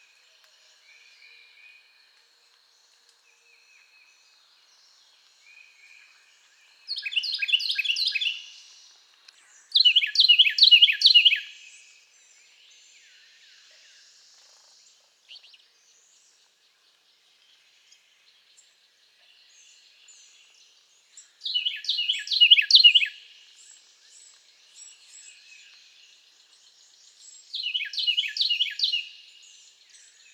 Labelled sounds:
Carolina Wren (Thryothorus ludovicianus)
- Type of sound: song